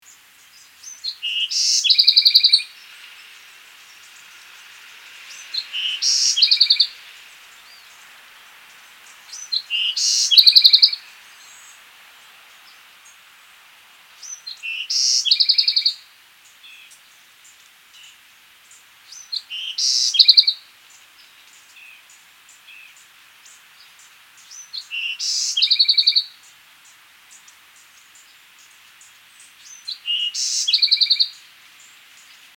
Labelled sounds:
Bewick's Wren (Thryomanes bewickii)
- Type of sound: song
- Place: United States McClellan Ranch Preserve, Santa Clara, California, United States
- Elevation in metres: 100
- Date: 2012-09-05 07:45